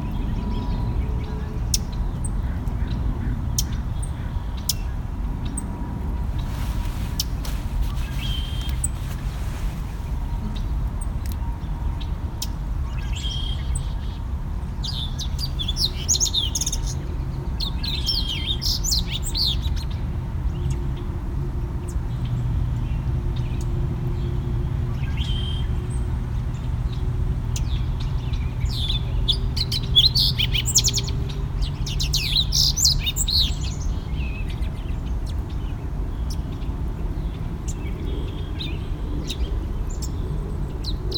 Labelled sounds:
Sooty Fox Sparrow (Passerella unalaschcensis)